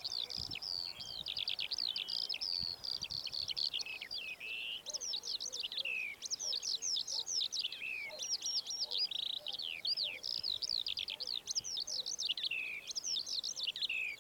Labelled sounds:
Eurasian Skylark (Alauda arvensis)
- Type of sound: song